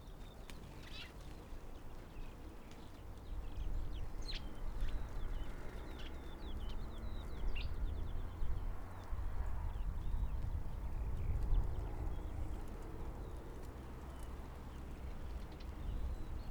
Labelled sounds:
Eurasian Tree Sparrow (Passer montanus)
- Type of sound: call